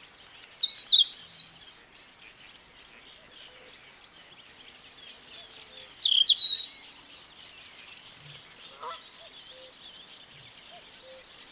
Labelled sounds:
European Robin (Erithacus rubecula)
- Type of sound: song